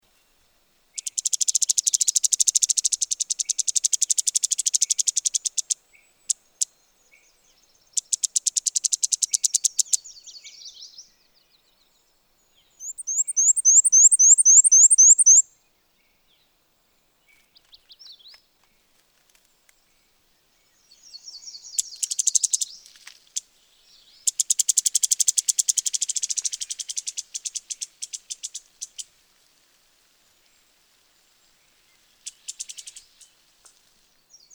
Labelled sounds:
Black-and-white Warbler (Mniotilta varia)
- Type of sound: call, song
- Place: Stony River Road, Lake Co., Minnesota, United States
- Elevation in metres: 575
- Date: 2012-06-06 10:00
- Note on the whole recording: calls and song given by a male bird in response to playback; the bird was vocalizaing from high in a birch tree